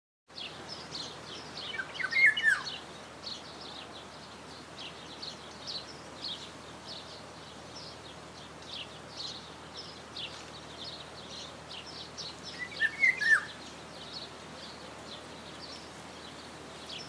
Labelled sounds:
Eurasian Golden Oriole (Oriolus oriolus)
- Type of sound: song
- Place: Al Jahra, Kuwait
- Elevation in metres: 60
- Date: 2015-05-04 11:00